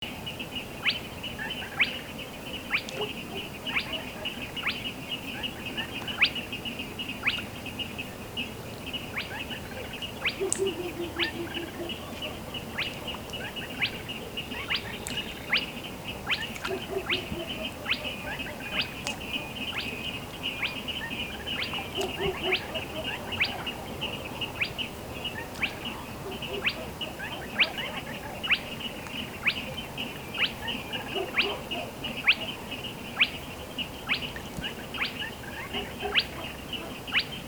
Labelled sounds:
Spotted Crake (Porzana porzana)
- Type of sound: territorial song of male
- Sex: male
- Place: Okunica, Western Pomerania, Poland
- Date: 2012-05-15 22:45
- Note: faint recording female call of Little Crake in the background